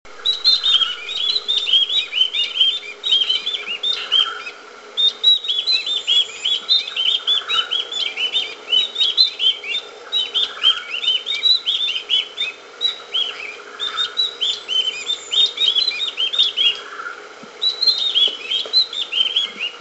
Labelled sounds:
Mountain Wren-Babbler (Gypsophila crassa)
- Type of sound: song
- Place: Mt Kinabalu Summit Trail c.500m, Sabah, Borneo, Malaysia
- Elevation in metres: 2200
- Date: 2013-08-31 08:00